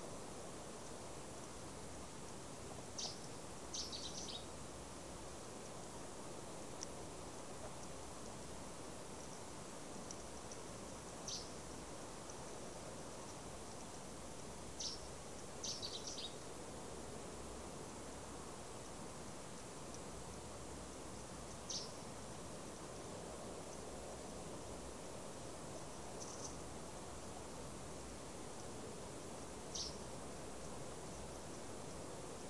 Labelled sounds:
Cetti's Warbler (Cettia cetti)
- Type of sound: song